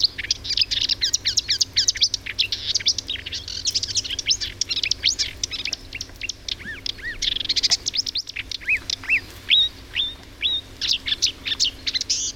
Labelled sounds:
Marsh Warbler (Acrocephalus palustris)
- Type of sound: song